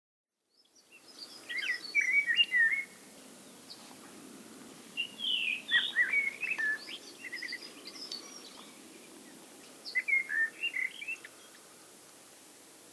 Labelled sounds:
Mistle Thrush (Turdus viscivorus)
- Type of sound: song
- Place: Helgøya, Ringsaker, Hedmark, Norway
- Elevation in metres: 280
- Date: 2017-04-30 10:00